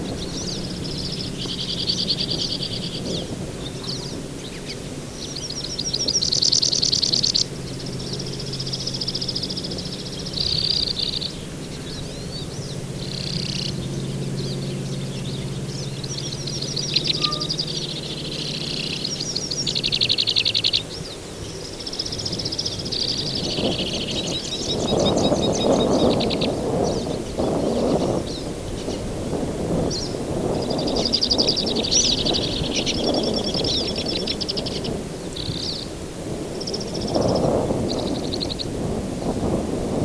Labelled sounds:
Two-barred Crossbill (Loxia leucoptera)
- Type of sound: song
- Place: Farwell Road, Stop 2, (near Riske Creek), Cariboo, British Columbia, Canada
- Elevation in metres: 1000
- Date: 2019-03-31 11:56